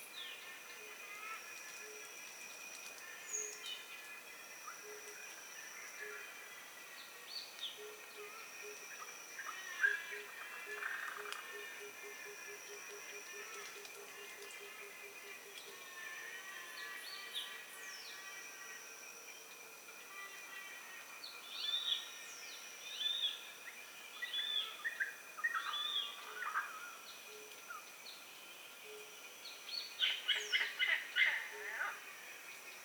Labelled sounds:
Yellow-casqued Hornbill (Ceratogymna elata)